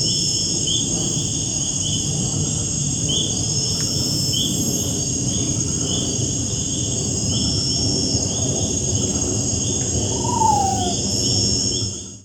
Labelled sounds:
Choco Screech Owl (Megascops centralis)
- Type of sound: call